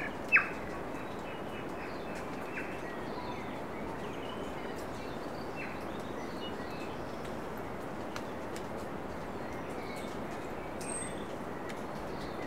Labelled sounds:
Tui (Prosthemadera novaeseelandiae)